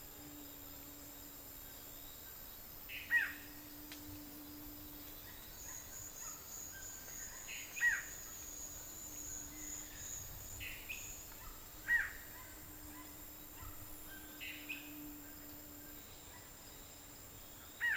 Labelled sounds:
Mouse-colored Antshrike (Thamnophilus murinus)